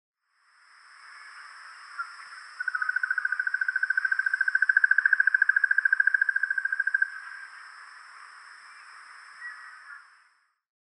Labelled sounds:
Crested Barbet (Trachyphonus vaillantii)
- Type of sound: song
- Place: North of Chiengi, Luapula province, Zambia
- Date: 2016-09-19 07:30